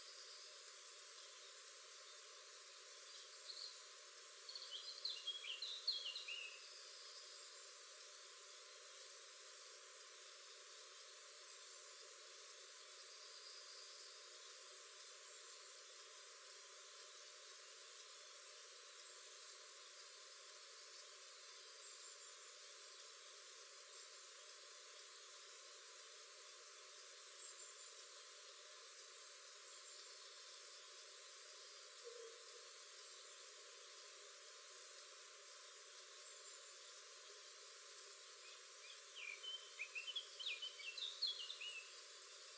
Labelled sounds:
Eurasian Blackcap (Sylvia atricapilla)
- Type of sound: song